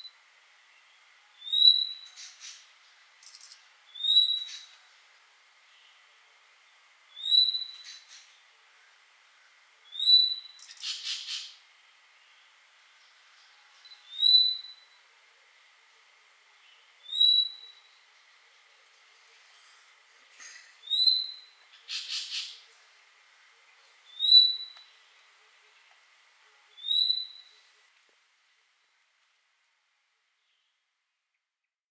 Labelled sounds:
White-crowned Robin-Chat (Cossypha albicapillus)
- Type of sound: call